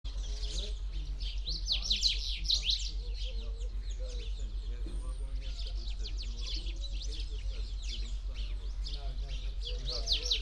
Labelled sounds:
House Bunting (Emberiza sahari)
- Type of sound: song
- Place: Oued Massa, Morocco
- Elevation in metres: 20
- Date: 2017-03-15 10:00
- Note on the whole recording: Same bird as in XC360523